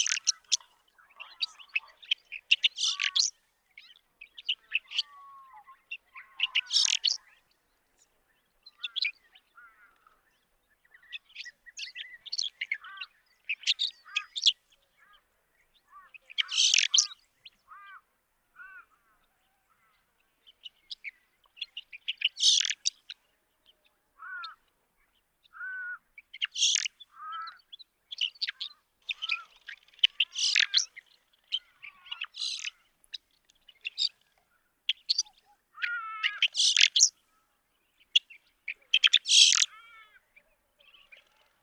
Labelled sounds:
Brown Songlark (Cincloramphus cruralis)
- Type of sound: song